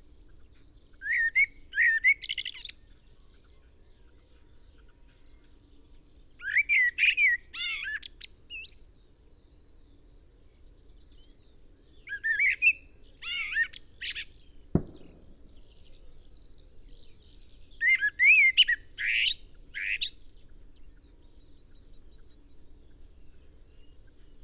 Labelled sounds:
Common Blackbird (Turdus merula)
- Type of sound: song